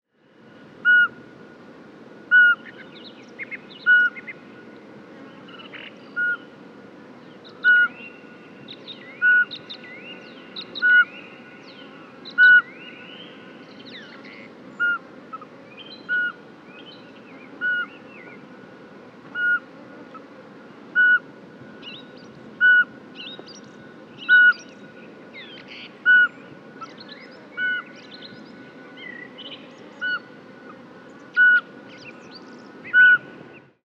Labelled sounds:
Eurasian Pygmy Owl (Glaucidium passerinum)
- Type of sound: song
- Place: Fermansbo Urskog, parkeringen, Sweden
- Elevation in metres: 100
- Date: 2022-06-04 22:00